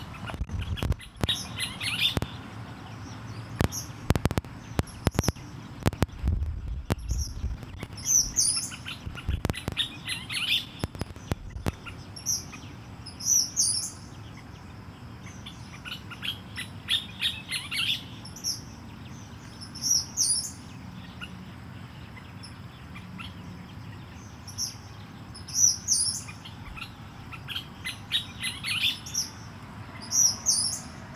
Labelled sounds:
Scissor-tailed Flycatcher (Tyrannus forficatus)
- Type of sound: Dawn song., call
- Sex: male
- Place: 10 (near Bossier City), Bossier Parish, Louisiana, United States
- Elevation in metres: 50
- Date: 2015-06-01 05:23